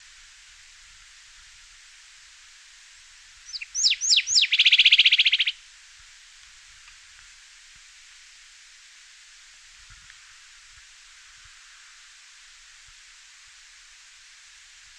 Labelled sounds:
Canyon Towhee (Melozone fusca)
- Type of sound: song
- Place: Madera Canyon area, AZ, United States
- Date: 2007-02-16 16:35
- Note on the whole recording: ID certainty 100%. (Archiv. tape 500 side A track 233 seq. A)